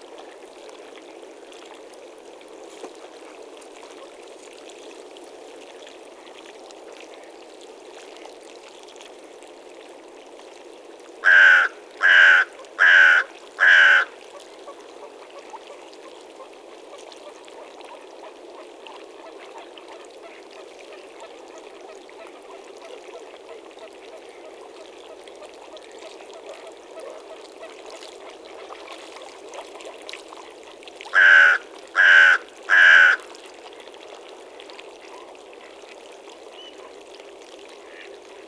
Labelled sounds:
Hooded Crow (Corvus cornix)
- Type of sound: call